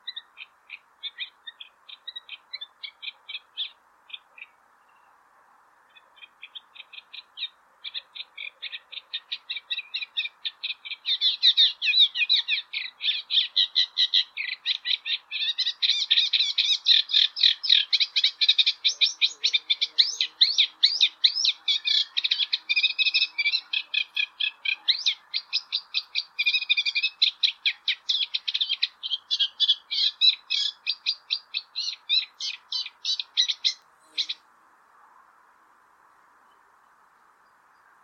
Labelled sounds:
Eurasian Reed Warbler (Acrocephalus scirpaceus)